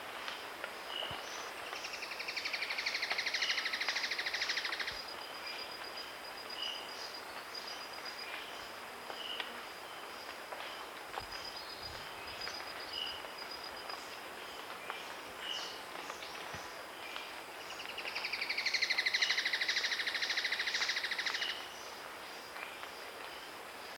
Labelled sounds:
Alagoas Foliage-gleaner (Philydor novaesi)